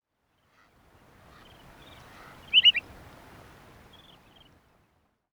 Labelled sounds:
Terek Sandpiper (Xenus cinereus)
- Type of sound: call
- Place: Jiuduansha Wetland National Nature Reserve, Shanghai, China
- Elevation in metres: 0
- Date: 2023-09-08 15:17